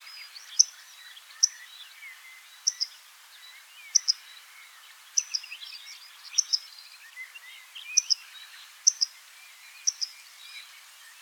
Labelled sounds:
Corn Bunting (Emberiza calandra)
- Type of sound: call
- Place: Località Poderone, Magliano in Toscana, Grosseto, Italy
- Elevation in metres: 130
- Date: 2004-05-01 20:00